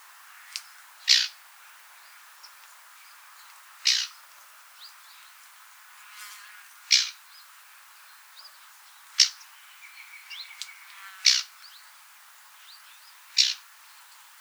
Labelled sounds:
Eurasian Reed Warbler (Acrocephalus scirpaceus)
- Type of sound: alarm call